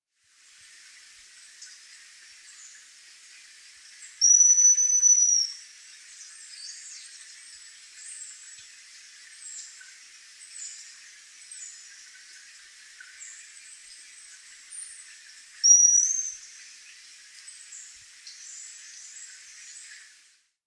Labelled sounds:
Maroon-belted Chat-Tyrant (Ochthoeca thoracica)
- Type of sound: call
- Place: Villa Rica-Oxapampa road, Pasco, Peru
- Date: 2008-08-03 07:30
- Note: ID certainty 100%. (Archiv. tape 536 side A track 113 seq. A)